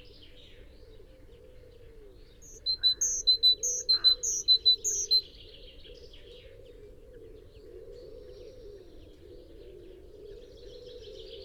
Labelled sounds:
Great Tit (Parus major)